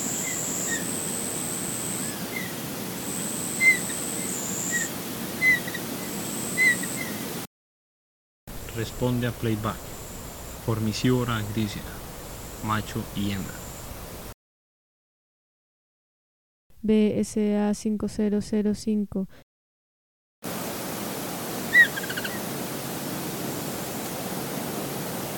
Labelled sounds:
Northern White-fringed Antwren (Formicivora intermedia)